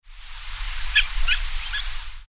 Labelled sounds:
Hudsonian Godwit (Limosa haemastica)
- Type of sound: song
- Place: San Javier, Santa Fe, Argentina
- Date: 2005-11-03